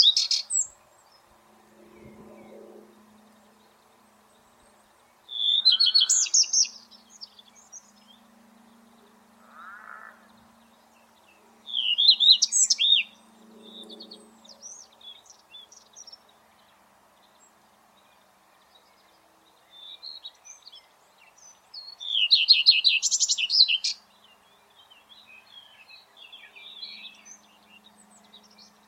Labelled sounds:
Common Redstart (Phoenicurus phoenicurus)
- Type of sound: song